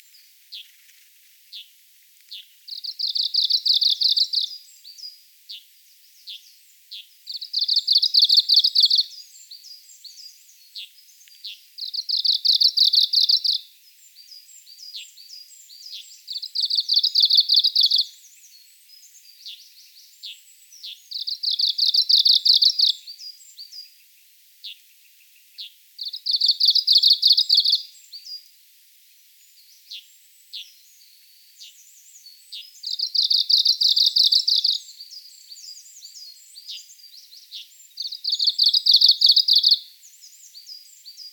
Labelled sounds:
Japanese Leaf Warbler (Phylloscopus xanthodryas)
- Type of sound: call, song
- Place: Mount Fuji east side, Japan
- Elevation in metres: 1800
- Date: 2018-05-21 06:00